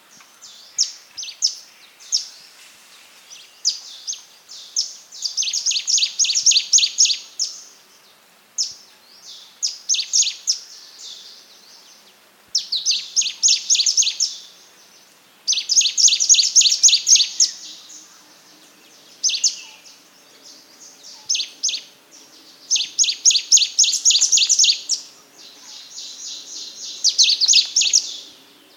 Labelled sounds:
Rufescent Prinia (Prinia rufescens)
- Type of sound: call, song
- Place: Sabsadao Station, Thablan National Park, Thailand
- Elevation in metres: 280
- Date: 2014-03-11 09:00